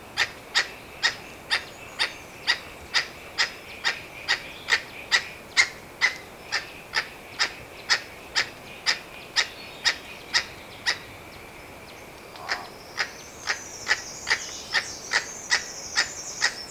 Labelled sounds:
White-throated Toucanet (Aulacorhynchus albivitta)